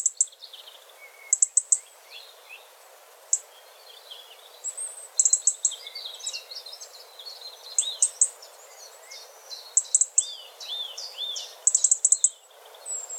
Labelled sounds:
European Robin (Erithacus rubecula)